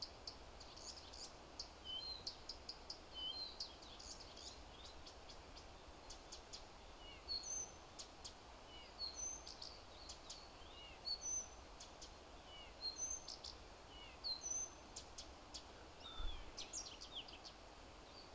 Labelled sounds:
Blyth's Reed Warbler (Acrocephalus dumetorum)
- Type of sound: song